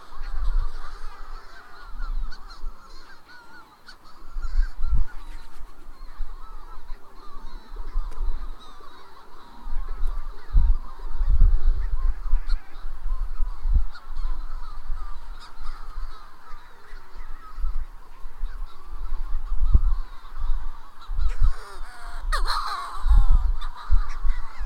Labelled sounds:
Manx Shearwater (Puffinus puffinus)